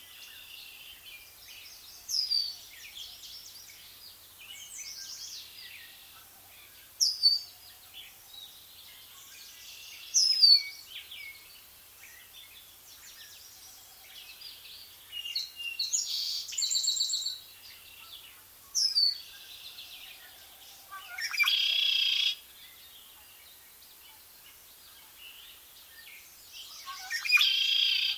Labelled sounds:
Red-winged Blackbird (Agelaius phoeniceus)